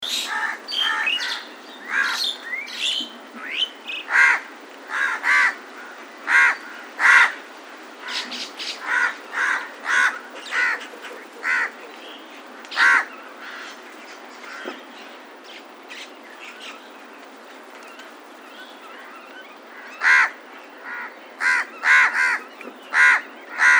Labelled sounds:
House Crow (Corvus splendens)
- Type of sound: call, flight call
- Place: New Delhi (approx location, near airport), India
- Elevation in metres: 240
- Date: 2013-01-19 17:15